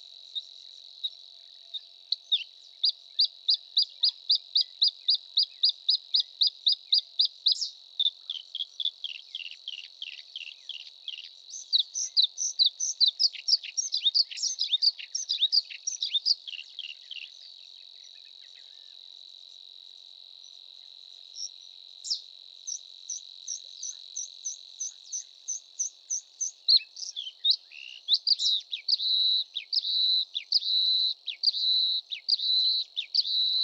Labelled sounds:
Bluethroat (Luscinia svecica)
- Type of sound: song